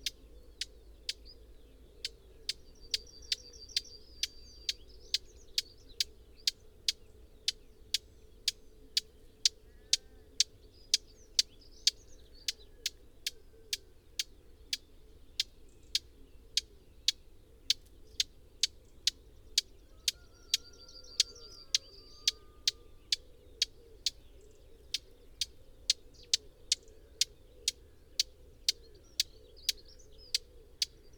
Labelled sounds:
Lesser Whitethroat (Curruca curruca)
- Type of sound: call